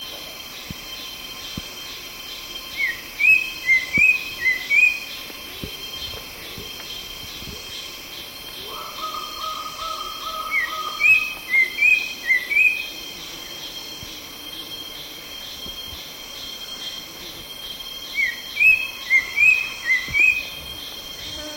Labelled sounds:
Olive Flyrobin (Kempiella flavovirescens)
- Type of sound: song
- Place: Tangguh, West Papua, Indonesia
- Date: 2002-03-25 10:00